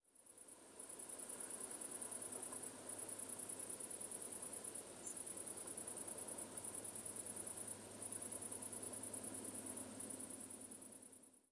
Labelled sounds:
European Pied Flycatcher (Ficedula hypoleuca)
- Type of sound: nocturnal flight call
- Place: Landsort, Nynäshamn Municipality, Stockholms län, Sweden
- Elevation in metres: 10
- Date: 2022-08-28 00:00